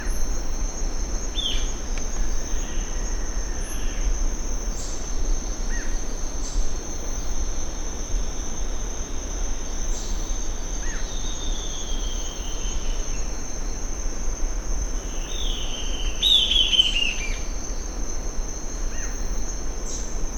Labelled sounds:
Scaled Woodcreeper (Lepidocolaptes squamatus)
- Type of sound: call
- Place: Macarani, Bahia, Brazil
- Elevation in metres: 320
- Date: 2016-10-01 17:30